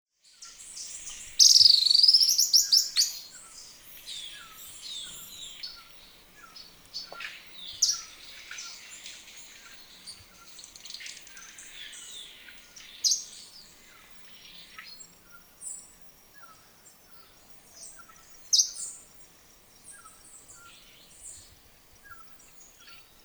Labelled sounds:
Marble-faced Bristle Tyrant (Pogonotriccus ophthalmicus)
- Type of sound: call, song
- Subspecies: ophthalmicus
- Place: Wildsumaco, 5km NW Guagua Sumaco, Napo, Ecuador
- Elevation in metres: 1450
- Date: 2011-02-14 12:25